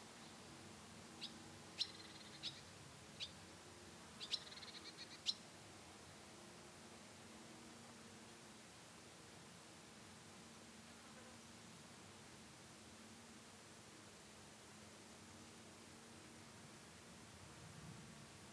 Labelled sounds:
Barn Swallow (Hirundo rustica)